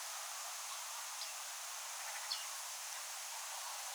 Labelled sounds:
Bearded Reedling (Panurus biarmicus)
- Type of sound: call
- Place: Anklamer Stadtbruch, Germany
- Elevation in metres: 0
- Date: 2023-08-15 16:04